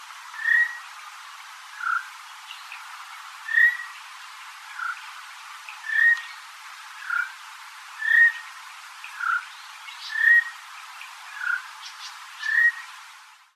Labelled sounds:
Red-capped Robin-Chat (Cossypha natalensis)
- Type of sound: call
- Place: Port Alfred, Eastern Cape, South Africa
- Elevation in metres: 0
- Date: 2016-05-06 10:37
- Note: Typical "see-saw" call uttered from a patch of coatal bush